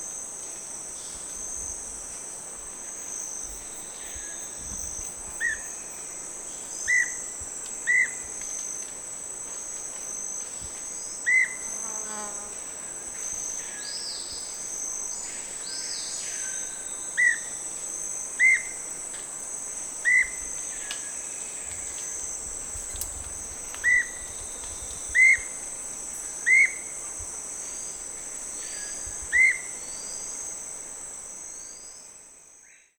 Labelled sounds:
White-fronted Manakin (Lepidothrix serena)
- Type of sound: call